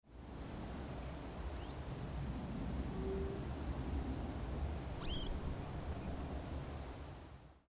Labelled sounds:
Fieldfare (Turdus pilaris)
- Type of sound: flight call
- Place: Harden Quarries, Penistone, South Yorkshire, England, United Kingdom
- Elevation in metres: 400
- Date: 2020-10-23 07:51
- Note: The 'whee' call